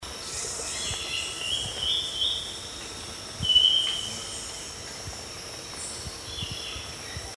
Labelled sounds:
Grey-tailed Piha (Snowornis subalaris)
- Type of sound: call
- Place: Napo: Napo Galeras, Ecuador
- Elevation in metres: 1175
- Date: 2005-03-31 17:30